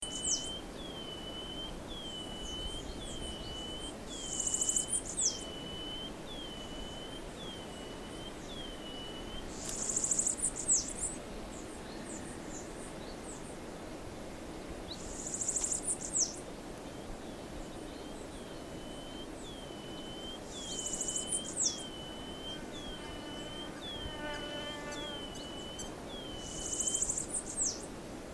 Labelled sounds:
Brown-headed Greenlet (Hylophilus brunneiceps)
- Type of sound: song
- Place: Ciudad de Piedra, Colombia
- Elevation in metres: 300
- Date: 2019-08-18 11:19